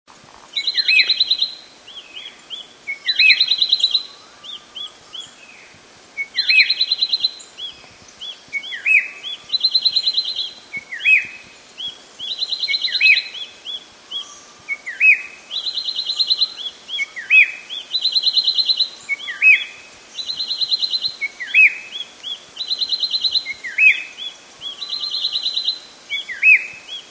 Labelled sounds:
Black-headed Shrike-babbler (Pteruthius rufiventer)
- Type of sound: song
- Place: Above Bompu Camp Eagles Nest, India
- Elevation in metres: 2200
- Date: 2013-04-05 10:30